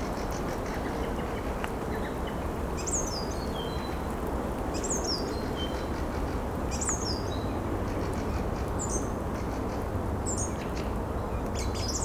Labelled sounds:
Song Thrush (Turdus philomelos)